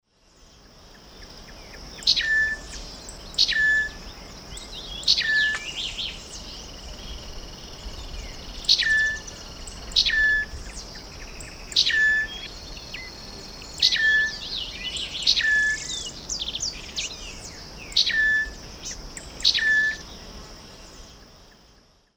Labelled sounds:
Black-and-white Tanager (Conothraupis speculigera)
- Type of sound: song
- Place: Loja: Sabiango-Sozoranga road, Ecuador
- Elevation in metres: 950